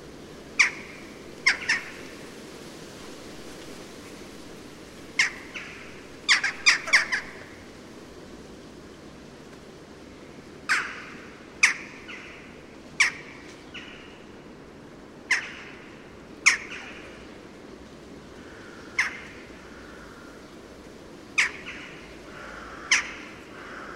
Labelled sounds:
Western Jackdaw (Coloeus monedula)
- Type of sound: call